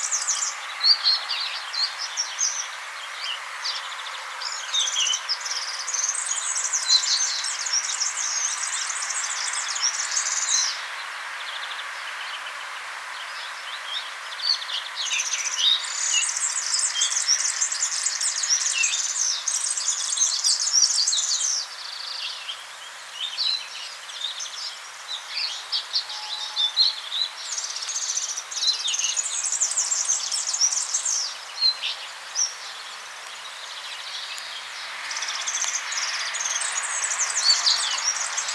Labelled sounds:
Common Redstart (Phoenicurus phoenicurus)
- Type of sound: song